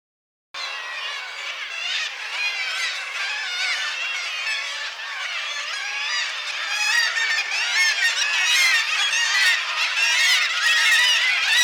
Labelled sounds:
Black-legged Kittiwake (Rissa tridactyla)
- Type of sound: call
- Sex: female, male
- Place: Lummenfelsen, Heligoland, Schleswig-Holstein, Germany
- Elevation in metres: 20
- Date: 2021-06-28 22:07
- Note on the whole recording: Colony on the Lummen cliffs. Most pairs now have nestlings. Their group calls swells up and down, like a chorus